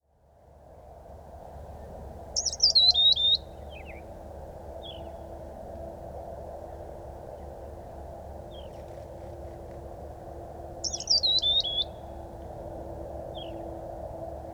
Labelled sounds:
Streaked Scrub Warbler (Scotocerca inquieta)
- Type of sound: song
- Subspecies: inquieta
- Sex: male
- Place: HaArava Region, Be'er Sheva, South District, Israel
- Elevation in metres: -140
- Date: 2016-03-04 05:30